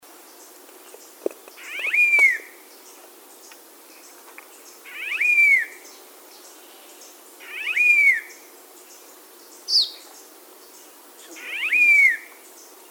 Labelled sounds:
Chestnut-sided Shrike-Vireo (Vireolanius melitophrys)
- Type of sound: song
- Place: Volcan de Fuego, E slope, Jalisco, Mexico
- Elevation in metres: 2600
- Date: 2001-02-17 10:30
- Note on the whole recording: Reponse to playback from male about 5-7m up in Quercus in pine-oak forest